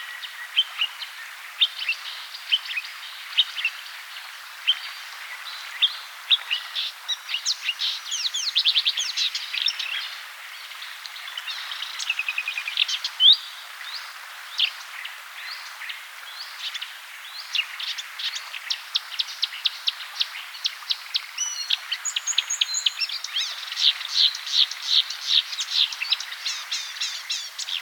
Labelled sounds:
Marsh Warbler (Acrocephalus palustris)
- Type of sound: song